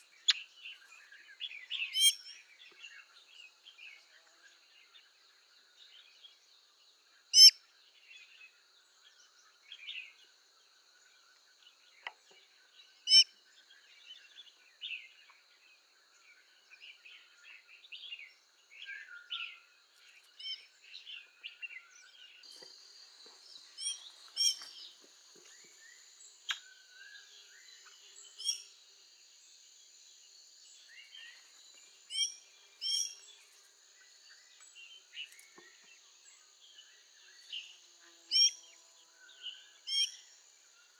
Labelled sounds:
Chinese Blackbird (Turdus mandarinus)
- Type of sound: call
- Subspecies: mandarinus
- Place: Pak Sha O, Sai Kung District, New Territories, Hong Kong, China
- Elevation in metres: 70
- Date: 2018-12-02 08:30